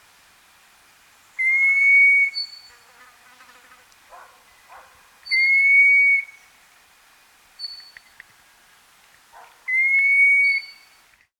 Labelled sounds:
Bicolored Antpitta (Grallaria rufocinerea)
- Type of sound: call